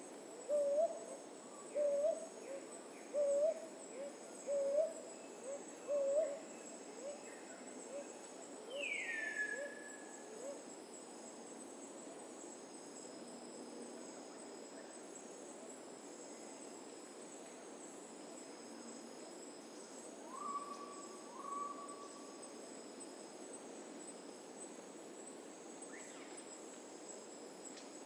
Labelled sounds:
Brown Hawk-Owl (Ninox scutulata)
- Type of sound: call